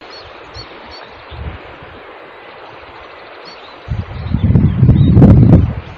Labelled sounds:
Brown-throated Martin (Riparia paludicola)
- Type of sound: flight call
- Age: adult
- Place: mandegee farm, Kenya
- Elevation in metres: 1500
- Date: 2021-02-14 11:08